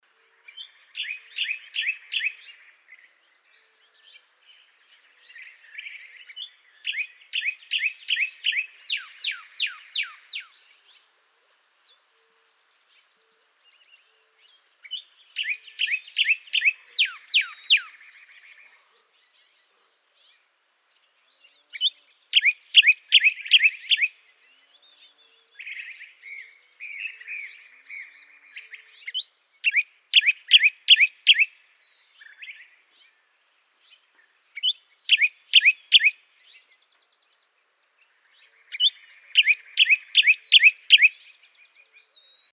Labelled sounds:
Northern Cardinal (Cardinalis cardinalis)
- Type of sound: song
- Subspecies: superbus
- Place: Portal, Arizona, United States
- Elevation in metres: 1400
- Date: 2015-05-19 05:21